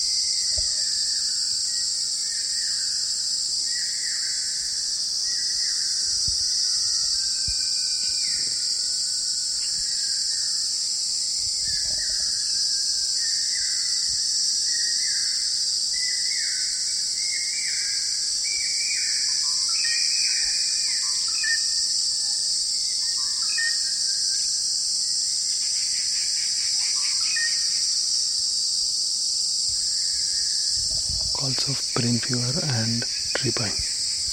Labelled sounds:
Common Hawk-Cuckoo (Hierococcyx varius)
- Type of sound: call, song
- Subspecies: varius
- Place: Pench NP, Seoni, Madhya Pradesh, India
- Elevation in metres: 460
- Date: 2011-05-28 09:30